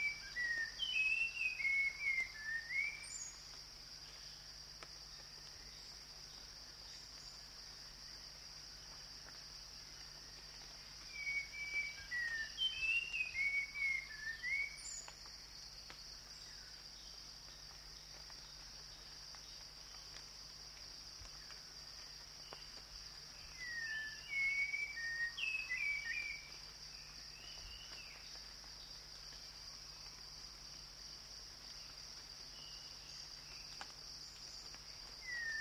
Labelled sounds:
Spot-winged Thrush (Geokichla spiloptera)
- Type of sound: song